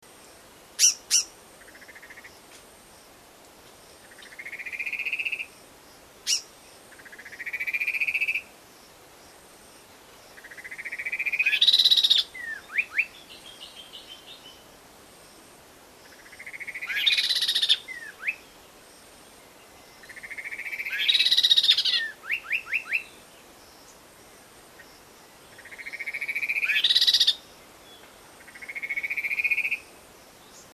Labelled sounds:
Grey-capped Warbler (Eminia lepida)
- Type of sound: song
- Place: Gigiri, Nairobi, Kenya
- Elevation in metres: 1666
- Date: 2012-01-16